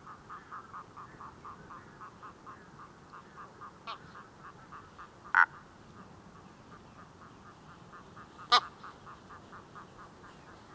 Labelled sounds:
Red-throated Loon (Gavia stellata)